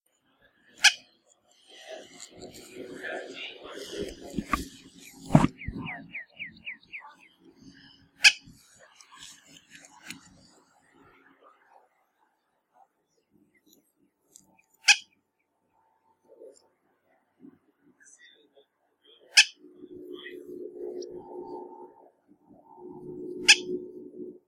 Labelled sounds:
Cooper's Hawk (Accipiter cooperii)
- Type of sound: call
- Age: juvenile
- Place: Commons Ford Ranch Metropolitan Park, Austin, Travis, Texas, United States
- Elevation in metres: 150
- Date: 2013-03-02 09:45
- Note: Bird seen by 16. Thought to be a Sharp-shinned Hawk. However once it began calling it is shown to be a Cooper's Hawk